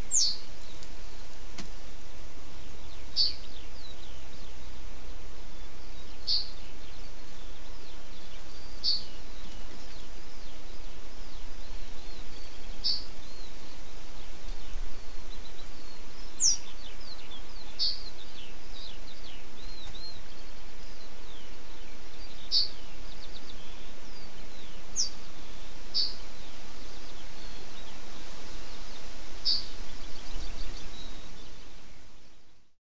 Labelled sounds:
Yellowhammer (Emberiza citrinella)
- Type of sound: call